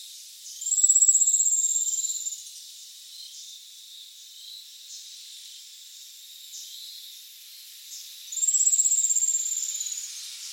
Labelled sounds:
Greyish Piculet (Picumnus granadensis)
- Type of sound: song
- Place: Km 3 via Bolombolo - Concordia, Cauca Valley, Antioquia, Colombia
- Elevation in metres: 650
- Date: 2017-01-09 15:30